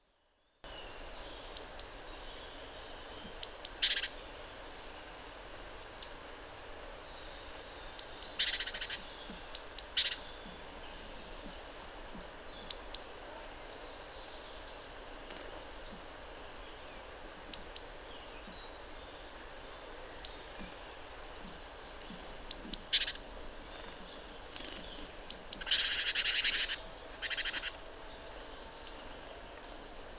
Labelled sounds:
Great Tit (Parus major)
- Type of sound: call
- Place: Bagnères-de-Bigorre, Hautes-Pyrénées, Occitanie, France
- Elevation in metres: 600
- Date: 2017-04-24 15:44